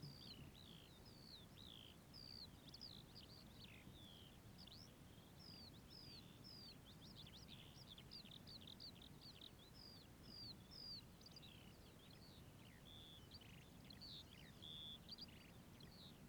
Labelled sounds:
Eurasian Skylark (Alauda arvensis)
- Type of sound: song